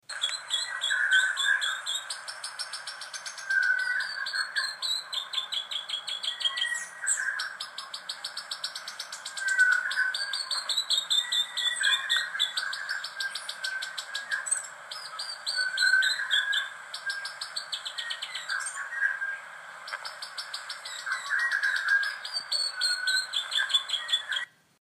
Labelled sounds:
North Island Robin (Petroica longipes)
- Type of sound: call
- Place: Tiritiri Matangi Island, New Zealand
- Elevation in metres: 60
- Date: 2012-11-19 08:00
- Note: A bird calling in a forest